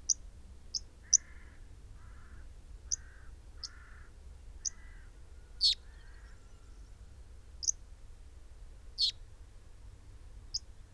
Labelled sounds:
Corn Bunting (Emberiza calandra)
- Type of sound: call